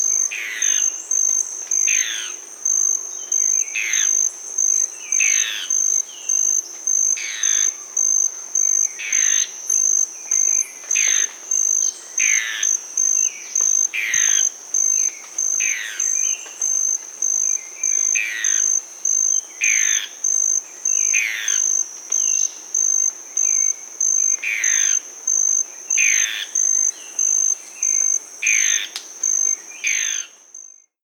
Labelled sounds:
Dusky-throated Antshrike (Thamnomanes ardesiacus)
- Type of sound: call
- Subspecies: ardesiacus
- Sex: male
- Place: Reserva Natural La Isla Escondida, Orito, Putumayo, Colombia
- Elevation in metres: 850
- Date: 2018-12-27 17:00